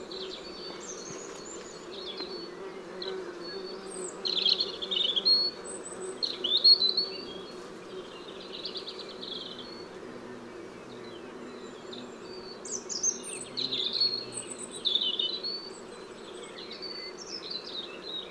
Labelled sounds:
European Robin (Erithacus rubecula)
- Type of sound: song